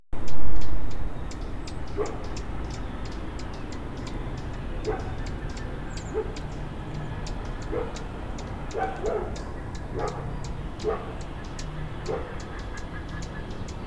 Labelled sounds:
Patagonian Sierra Finch (Phrygilus patagonicus)
- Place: Mirador Humedal Angachilla, Chile
- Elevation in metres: 10
- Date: 2023-07-20 17:30
- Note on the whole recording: *This recording was "normalized" by -3.0 db. The protagonist sound comes from a bush into the edge of the land. There were around five more individuals in a tree, very high, singing too